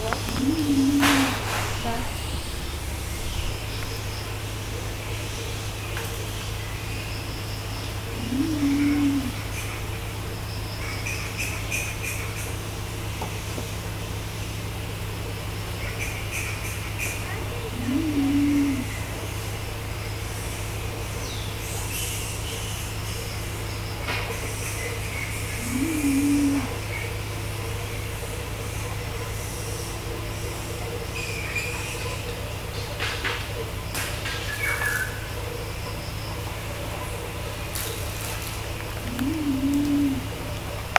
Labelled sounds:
Pied Imperial Pigeon (Ducula bicolor)
- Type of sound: call
- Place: Pulau Perhentian Besar, Malaysia
- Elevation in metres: 5
- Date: 2019-06-03 07:00